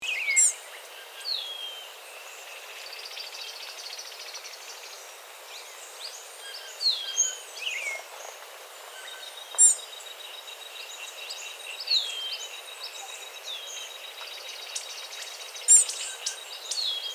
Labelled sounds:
Black-headed Tanager (Stilpnia cyanoptera)
- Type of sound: call
- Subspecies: cyanoptera
- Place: RNA Hormiguero de Torcoroma, Ocaña, Norte de Santander, Colombia
- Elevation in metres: 1650
- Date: 2008-08-03 09:45